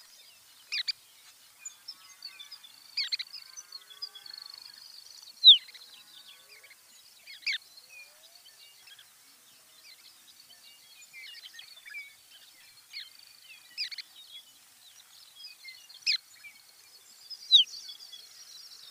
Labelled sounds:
Chestnut-collared Longspur (Calcarius ornatus)